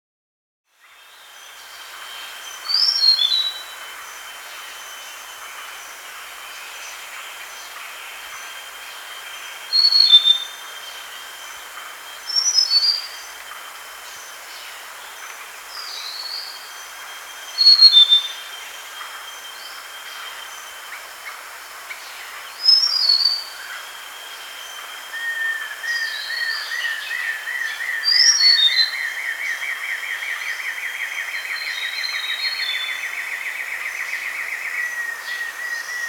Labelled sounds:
Bornean Blue Flycatcher (Cyornis superbus)
- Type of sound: song
- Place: Danum Valley, Sabah, Borneo, Malaysia
- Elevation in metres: 280